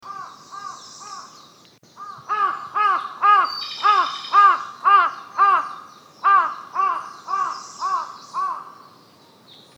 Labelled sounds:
Large-billed Crow (Corvus macrorhynchos)
- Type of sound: flight call
- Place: Miyake-jima, lakeside (2), Japan
- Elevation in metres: 60
- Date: 2013-06-18 12:05